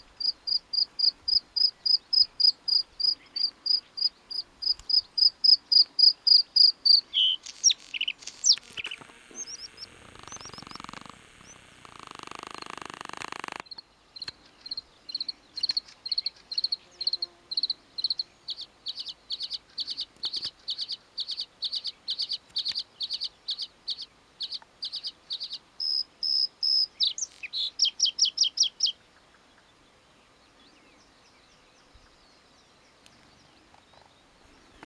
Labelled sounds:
Bluethroat (Luscinia svecica)
- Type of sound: song